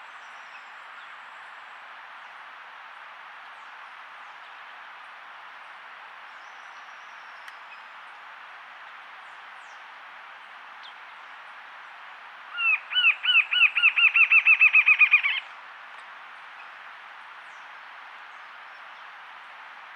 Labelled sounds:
Rufous-capped Antshrike (Thamnophilus ruficapillus)
- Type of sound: call